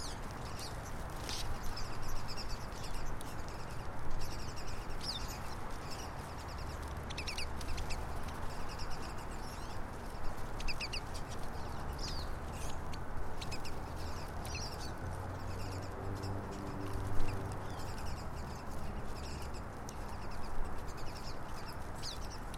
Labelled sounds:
Pine Siskin (Spinus pinus)